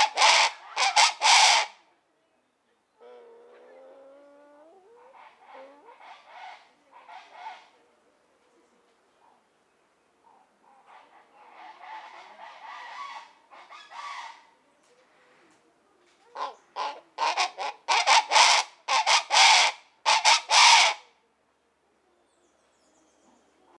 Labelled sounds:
Rufous-headed Chachalaca (Ortalis erythroptera)
- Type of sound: song